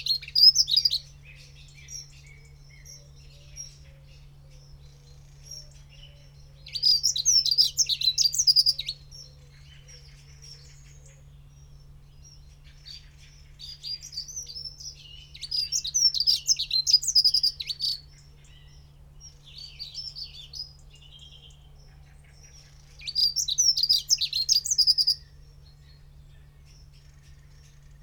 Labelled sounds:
Dunnock (Prunella modularis)